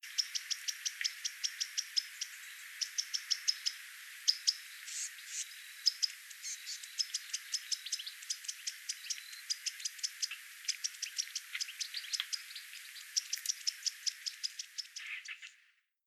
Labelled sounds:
Zitting Cisticola (Cisticola juncidis)
- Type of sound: call
- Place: S´Albufera, Mallorca, Spain
- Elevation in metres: 0
- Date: 2017-03-10 10:30